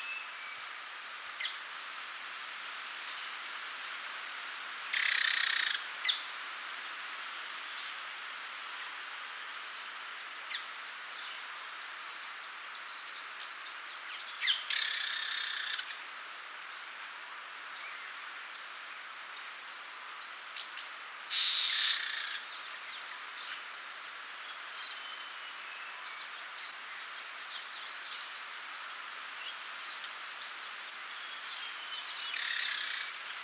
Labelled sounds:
Buff-banded Thicketbird (Cincloramphus bivittatus)
- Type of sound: call